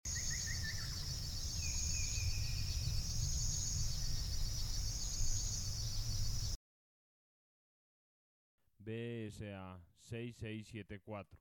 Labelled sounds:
Black-capped Becard (Pachyramphus marginatus)